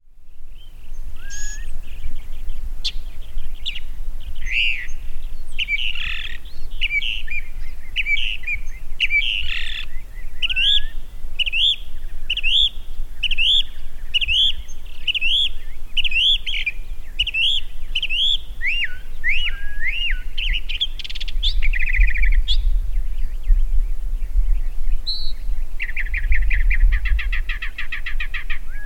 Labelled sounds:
Northern Mockingbird (Mimus polyglottos)
- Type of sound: song
- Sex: male
- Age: adult
- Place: Road to Elephant Head, Pima County, Arizona, United States
- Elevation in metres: 1000
- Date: 2021-07-20 10:40
- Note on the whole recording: Singing from an exposed perch in open mesquite woodland, at times doing short fluttering flights while singing